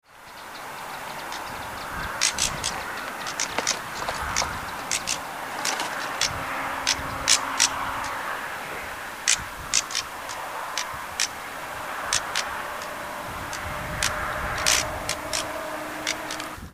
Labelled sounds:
Canary Islands Stonechat (Saxicola dacotiae)
- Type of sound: call
- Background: Linnet (Carduelis cannabina harterti)
- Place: Fuerteventura, Spain
- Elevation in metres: 40
- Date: 2008-03-07 10:30
- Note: Alarm calls of a pair with 2 - 3 juveniles